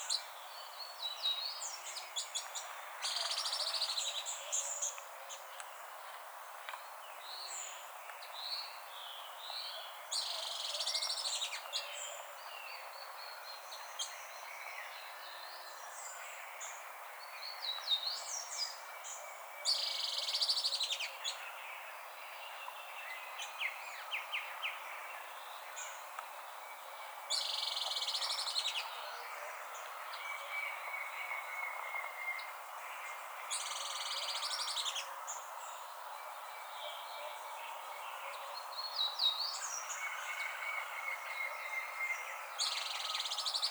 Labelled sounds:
Southern Bristle Tyrant (Pogonotriccus eximius)